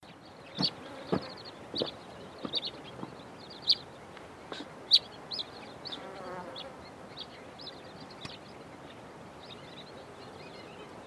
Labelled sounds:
Grey-backed Sparrow-Lark (Eremopterix verticalis)
- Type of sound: call
- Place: Cradock, Stormberg District, Eastern Cape, South Africa
- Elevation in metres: 1200
- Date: 2017-05-20 10:30
- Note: Birds seen foraging and calling from a gravel road on an open plain in the Karoo